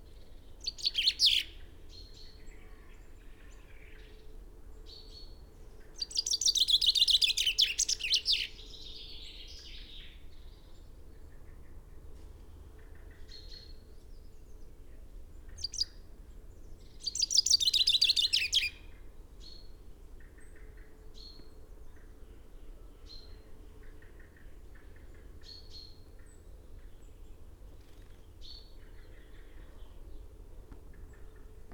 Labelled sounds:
Common Chaffinch (Fringilla coelebs)